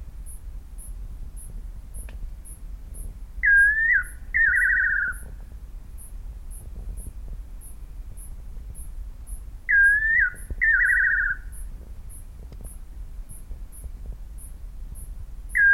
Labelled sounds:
Black-shouldered Nightjar (Caprimulgus nigriscapularis)
- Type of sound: song